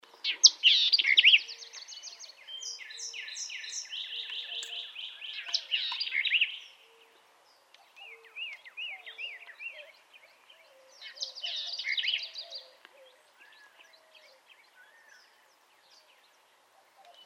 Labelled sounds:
White-eyed Vireo (Vireo griseus)
- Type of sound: song
- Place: Portal, Arizona, United States
- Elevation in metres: 1400
- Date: 2015-05-24 06:56
- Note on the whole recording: singing inside dense thicket, first of two recordings; vagrant at this location; one of possibly several in this area this month; recorded near the Portal Bridge, downstream opposite the Myrtle Kraft entrance